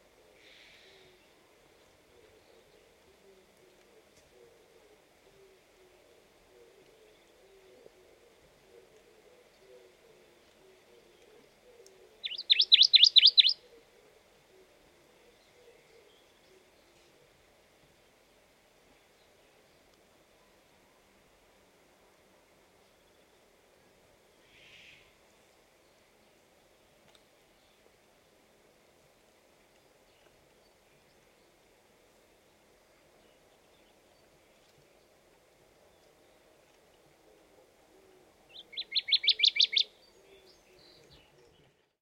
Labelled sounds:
Dusky Warbler (Phylloscopus fuscatus)
- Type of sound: song